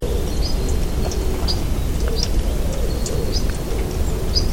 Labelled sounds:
European Pied Flycatcher (Ficedula hypoleuca)
- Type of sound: call
- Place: Nymans, Horda, Värnamo Municipality, Jönköping County, Sweden
- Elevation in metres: 190
- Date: 2024-04-12 13:17